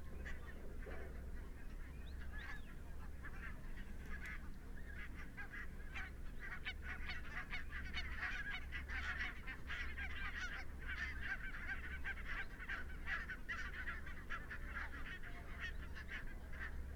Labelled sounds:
Barnacle Goose (Branta leucopsis)